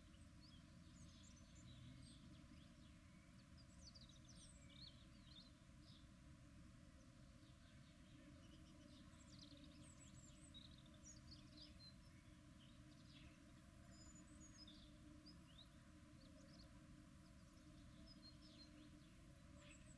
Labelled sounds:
Song Thrush (Turdus philomelos)
- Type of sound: song